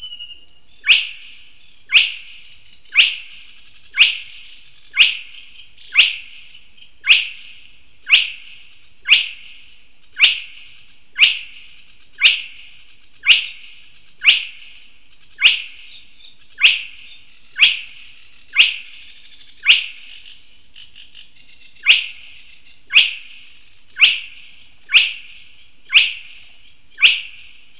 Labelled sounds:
Spotted Crake (Porzana porzana)
- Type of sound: song